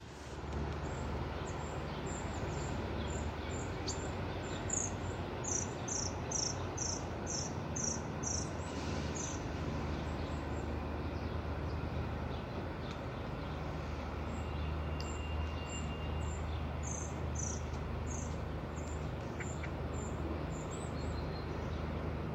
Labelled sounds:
Eurasian Treecreeper (Certhia familiaris)
- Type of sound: call
- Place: Observatorielunden (near Stockholm), Stockholm Municipality, Stockholms län, Sweden
- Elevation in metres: 40
- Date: 2023-10-11 09:00